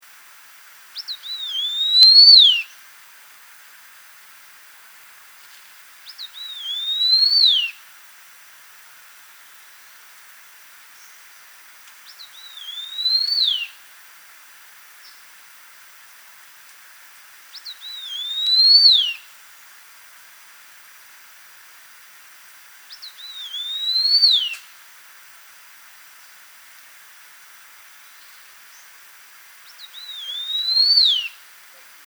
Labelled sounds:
Sunda Bush Warbler (Horornis vulcanius)
- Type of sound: song
- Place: Mount Kinabalu, Sabah, Borneo, Malaysia